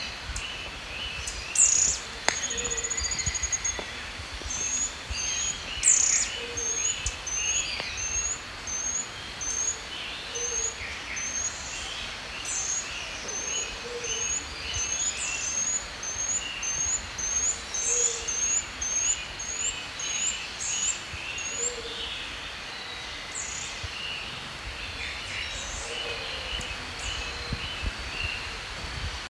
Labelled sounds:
Moustached Puffbird (Malacoptila mystacalis)
- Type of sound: song